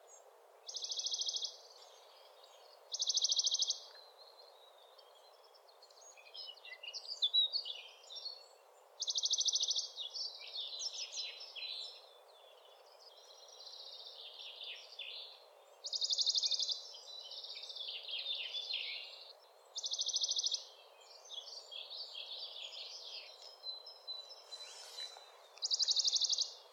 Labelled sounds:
Western Bonelli's Warbler (Phylloscopus bonelli)
- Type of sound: song
- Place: Uddel, Apeldoorn, Gelderland, Netherlands
- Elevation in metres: 30
- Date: 2021-05-18 14:27